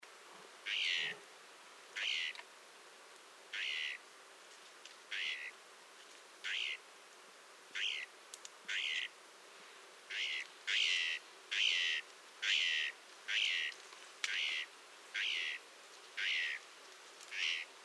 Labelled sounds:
Hooded Grosbeak (Hesperiphona abeillei)
- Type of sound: begging call
- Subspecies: pallida
- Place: Mesa de Arturo area, above Urique, Chihuahua, Mexico
- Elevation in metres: 2100
- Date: 2013-08-12 12:46
- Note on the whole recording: subsequently it seemed that these burry calls, rather soft, were coming from a fledged juvenile mostly feeding on its own, but also begging from an adult